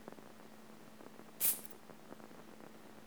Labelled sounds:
Pelopponesian Bright Bush-cricket (Poecilimon artedentatus)
- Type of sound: calling song, female song
- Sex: female, male
- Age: adult
- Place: Ilia, Varda bw. Patras and Pirgos, Greece
- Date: 1986-05-07
- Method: studio recording
- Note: Filename: poar8602_250.wav; tape no.: R85-4; Weibchen-Antwort aud Mundlaute; Mikroentfernung 8 cm; unbeklebt